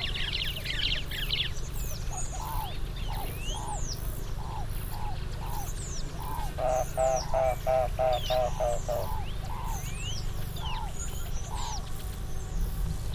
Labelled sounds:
Mangrove Cuckoo (Coccyzus minor)
- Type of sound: song